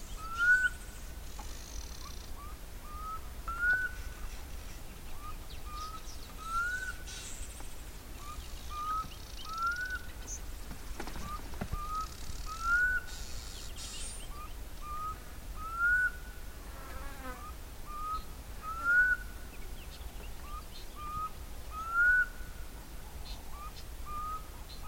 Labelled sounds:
Black Cuckoo (Cuculus clamosus)
- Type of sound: call